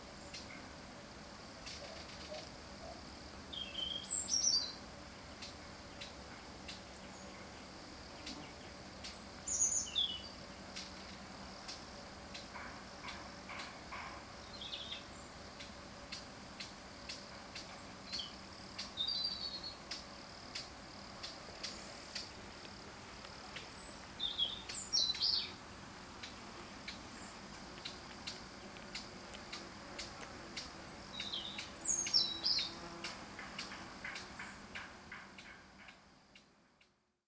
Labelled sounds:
European Robin (Erithacus rubecula)
- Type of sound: song